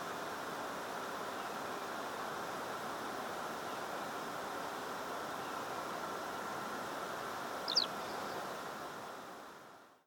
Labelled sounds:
Eurasian Skylark (Alauda arvensis)
- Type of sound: nocturnal flight call